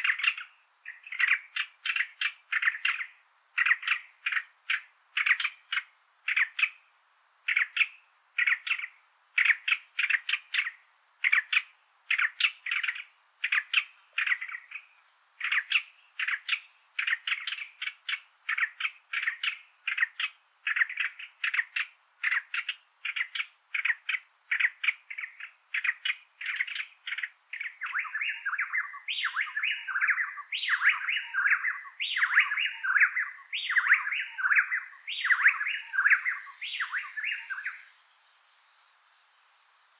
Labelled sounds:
Plain-tailed Wren (Pheugopedius euophrys)